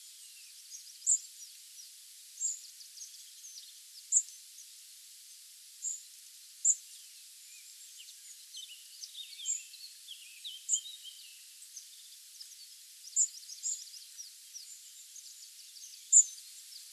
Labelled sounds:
Eurasian Wren (Troglodytes troglodytes)
- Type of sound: begging call